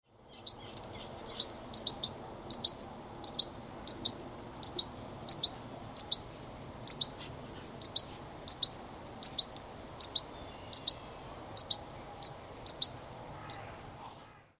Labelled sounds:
European Goldfinch (Carduelis carduelis)
- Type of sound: call
- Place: Enseada de Espiñeiro, Arousa, Pontevedra, Galicia, Spain
- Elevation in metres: 0
- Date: 2022-08-27 10:30